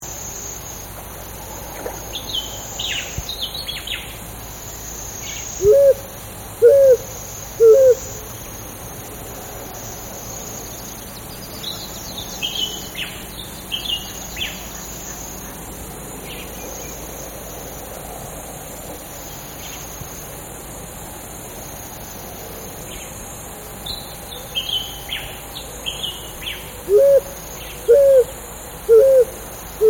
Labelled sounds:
Black-billed Coucal (Centropus bernsteini)
- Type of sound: song
- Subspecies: bernsteini
- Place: Mile 21, Freeport, Papua, Indonesia
- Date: 2002-04-21 07:12